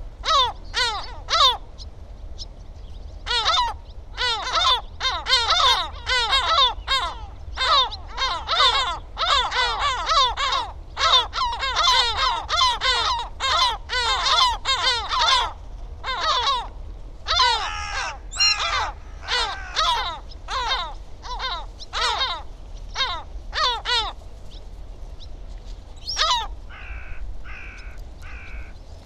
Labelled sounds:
Yellow-legged Gull (Larus michahellis)